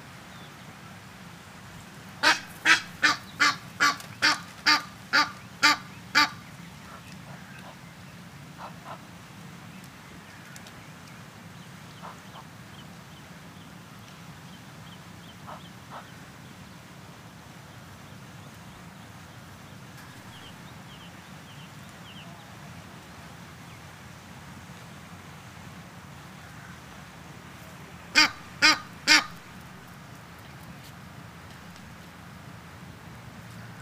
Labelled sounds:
Egyptian Goose (Alopochen aegyptiaca)
- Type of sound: call